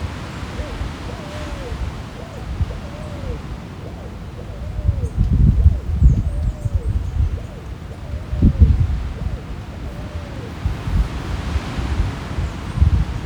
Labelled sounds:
Plain Pigeon (Patagioenas inornata)
- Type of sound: song
- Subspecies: inornata
- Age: adult
- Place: Playa Dorada, Puerto Plata, Dominican Republic
- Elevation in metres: 0
- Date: 2022-04-30 08:15
- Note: Windy conditions. Different bird from that recorded the previous day. This is the clearest song with the fewest other doves calling over it